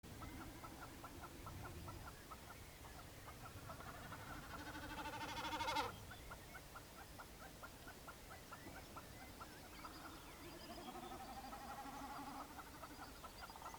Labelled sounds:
Common Snipe (Gallinago gallinago)
- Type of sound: flight call
- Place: Petropavlovo, Kilemarskiy Rayon, Respublika Mariy El, Russian Federation
- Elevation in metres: 80
- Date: 2019-05-04 04:00